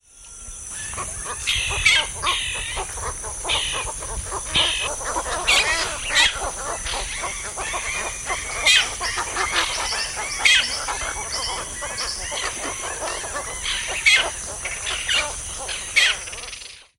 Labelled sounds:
Western Cattle Egret (Bubulcus ibis)
- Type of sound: call
- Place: Modulos de Apure, Venezuela
- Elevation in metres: 90
- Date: 2008-03-25 00:00